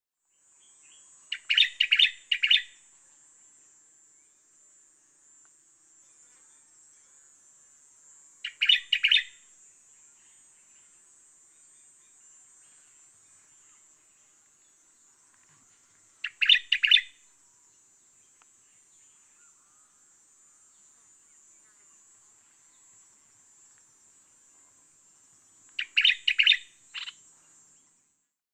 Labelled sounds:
Common Bulbul (Pycnonotus barbatus)
- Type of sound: call
- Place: Brufut, Kombo North, West Coast Region, Gambia
- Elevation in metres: 10
- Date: 2018-06-18 08:45